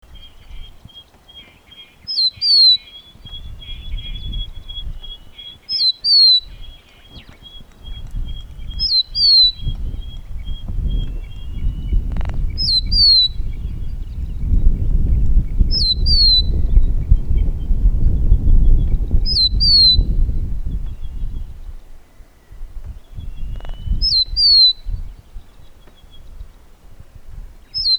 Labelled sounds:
Rufous-naped Lark (Mirafra africana)
- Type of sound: call
- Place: Diepkloof area, Petrusburg road, Bloemfontein, Free State, South Africa
- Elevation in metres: 1300
- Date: 2021-10-31 06:30